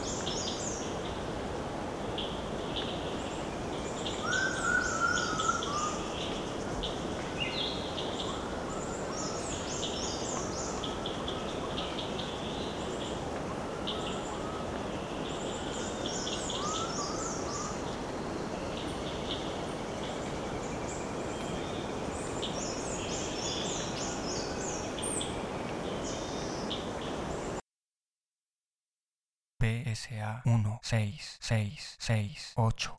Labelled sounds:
Rufous-bellied Nighthawk (Lurocalis rufiventris)
- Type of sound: song
- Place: Huila, San Agustín, Reserva Los Yalcones, Cerca a la casa de la Reserva, Colombia
- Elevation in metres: 2500
- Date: 2004-08-18